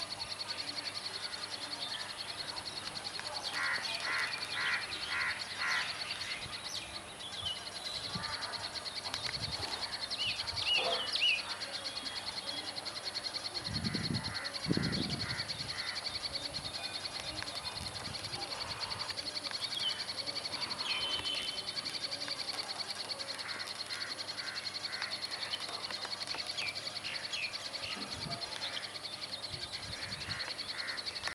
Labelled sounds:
Ashy Prinia (Prinia socialis)
- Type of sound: call